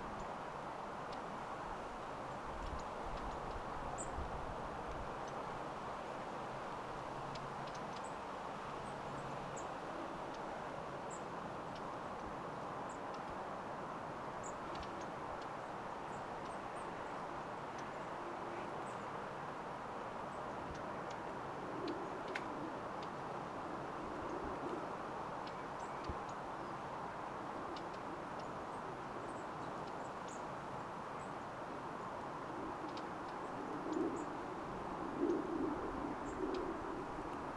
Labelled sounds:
Long-tailed Tit (Aegithalos caudatus)